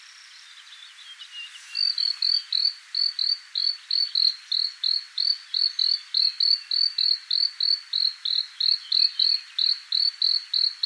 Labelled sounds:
Bluethroat (Luscinia svecica)
- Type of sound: song